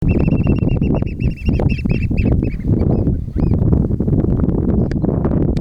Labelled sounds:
American Oystercatcher (Haematopus palliatus)
- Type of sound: song
- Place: Playa Punta Raton, Choluteca, Honduras
- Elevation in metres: 10
- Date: 2017-01-07 10:30